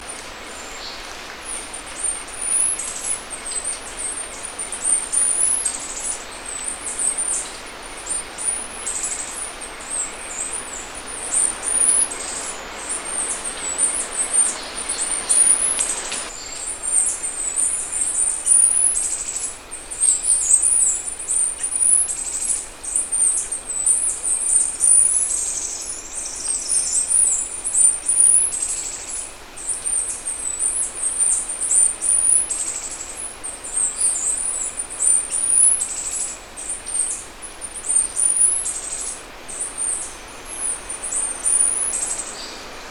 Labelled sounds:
Chestnut-capped Brushfinch (Arremon brunneinucha)
- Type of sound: song
- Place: Yacambu NP, Lara 1300 -, Venezuela
- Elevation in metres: 1750
- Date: 2000-08-05 07:00